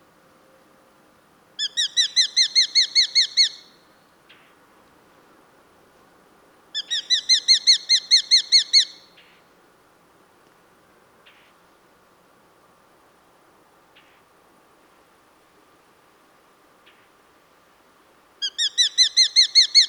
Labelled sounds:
Eurasian Hobby (Falco subbuteo)
- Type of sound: alarm call